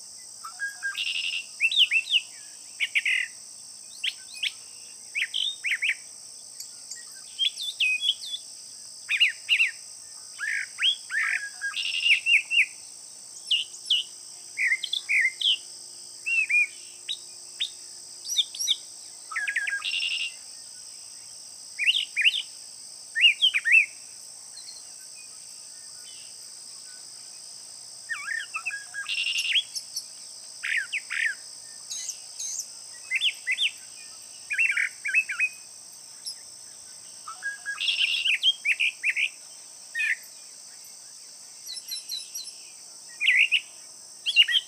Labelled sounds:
Brown Thrasher (Toxostoma rufum)
- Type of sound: song